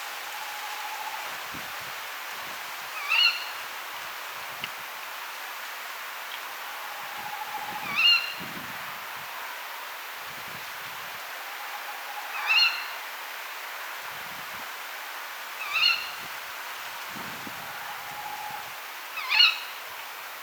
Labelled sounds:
Tawny Owl (Strix aluco)
- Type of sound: call